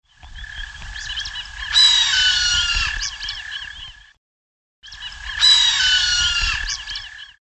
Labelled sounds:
Harris's Hawk (Parabuteo unicinctus)
- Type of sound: song
- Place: Zumaran, Cordoba, Argentina
- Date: 1984-11-11